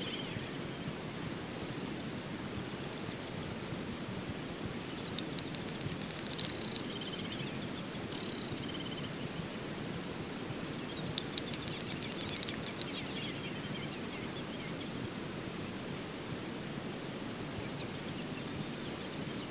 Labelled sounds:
Great Snipe (Gallinago media)
- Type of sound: song